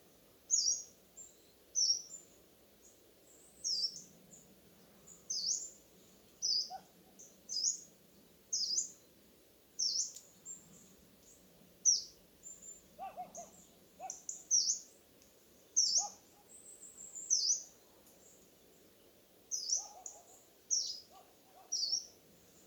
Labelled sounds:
Yellow-browed Warbler (Phylloscopus inornatus)
- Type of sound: call
- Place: Ouessant, Finistère, Bretagne, France
- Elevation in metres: 30
- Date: 2019-10-31 11:30